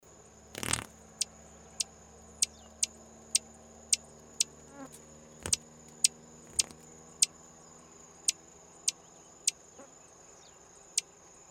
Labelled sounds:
Horned Sungem (Heliactin bilophus)
- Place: Cristalina, Goiás, Brazil
- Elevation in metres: 1
- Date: 2008-09-19 09:00